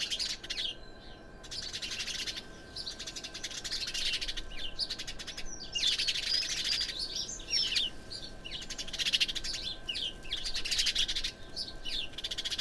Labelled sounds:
House Sparrow (Passer domesticus)
- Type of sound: call
- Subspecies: domesticus
- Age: adult
- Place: Ryedale District (near Helperthorpe), North Yorkshire, England, United Kingdom
- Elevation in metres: 80
- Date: 2021-02-17 06:58
- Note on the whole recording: House sparrow call ... dpa 4060s in parabolic to MixPre3 ... not edited ... background noise